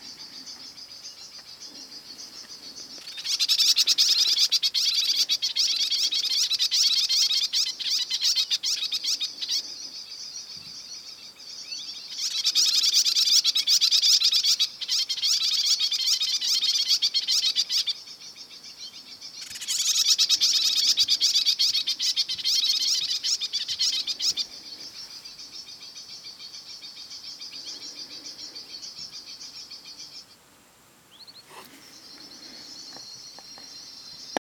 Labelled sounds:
Roberts's Warbler (Oreophilais robertsi)
- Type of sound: call
- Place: Nyanga, Manicaland, Zimbabwe
- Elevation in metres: 2300
- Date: 2015-05-19 11:00
- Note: Typical calls produced by a small group of birds